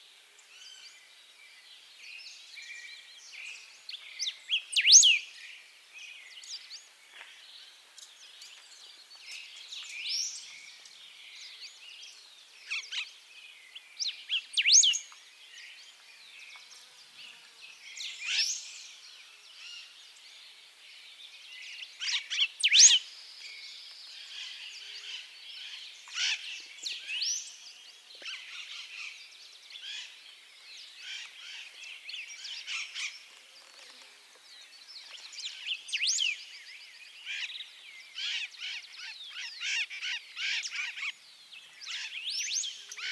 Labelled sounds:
Golden-billed Saltator (Saltator aurantiirostris)
- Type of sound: song